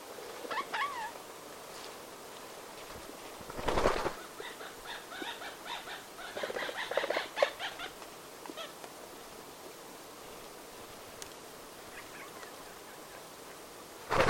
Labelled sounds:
Siberian Jay (Perisoreus infaustus)
- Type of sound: call
- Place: Njupeskärs vattenfall, Fulufjällets NP Dalarna, Sweden
- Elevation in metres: 900
- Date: 2016-03-12 09:00
- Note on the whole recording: Funny "Oh-oh" call at 00:00, 00:47, 00:54, 01:02. Wing noise as they fly by